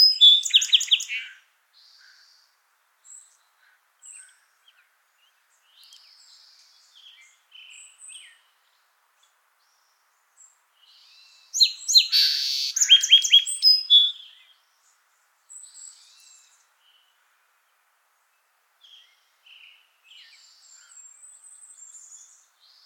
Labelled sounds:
Song Sparrow (Melospiza melodia)
- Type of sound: song